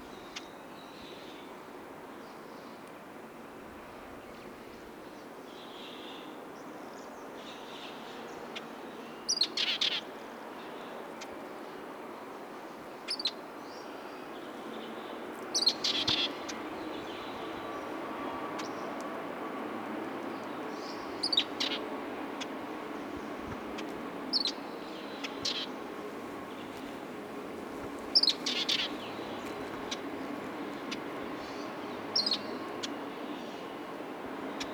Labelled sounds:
Acacia Tit (Melaniparus thruppi)
- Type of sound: call